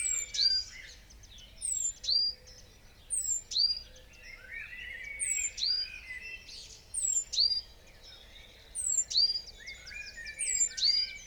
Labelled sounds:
Coal Tit (Periparus ater)
- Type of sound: call
- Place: Ryedale District (near Helperthorpe), North Yorkshire, England, United Kingdom
- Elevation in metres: 80
- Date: 2018-04-16 05:44